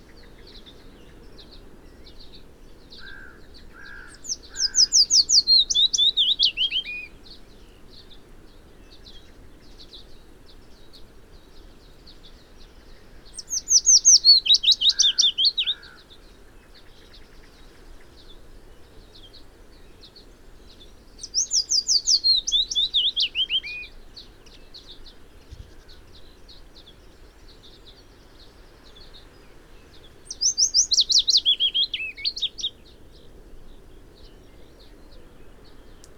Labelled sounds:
Willow Warbler (Phylloscopus trochilus)
- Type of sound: song